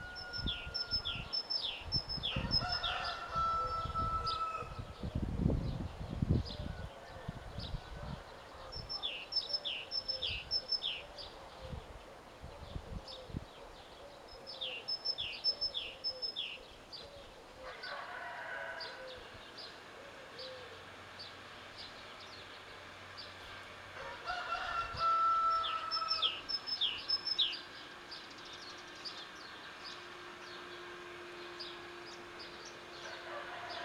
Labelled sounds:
Great Tit (Parus major)
- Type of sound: song